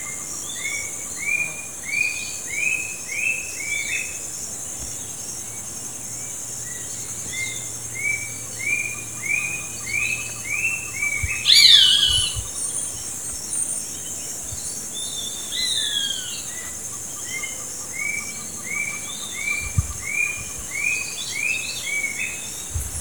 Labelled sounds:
Ochraceous Attila (Attila torridus)
- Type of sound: song
- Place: Mar Agrícola, Inguapi, San Andres de Tumaco, Nariño, Colombia
- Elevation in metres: 10
- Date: 2019-08-14 07:36